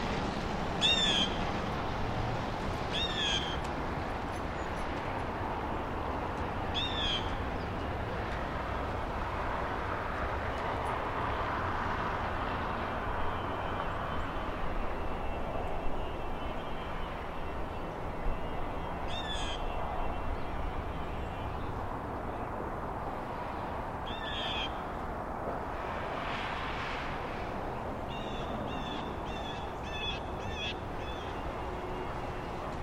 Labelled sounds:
Blue Jay (Cyanocitta cristata)
- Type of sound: call
- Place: Saskatoon, Division No. 11, Saskatchewan, Canada
- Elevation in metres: 500
- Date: 2015-11-22 14:23
- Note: Recorded with Sennheiser ME66/K6 microphone and Olympus LS-14 recorder. Modifications: None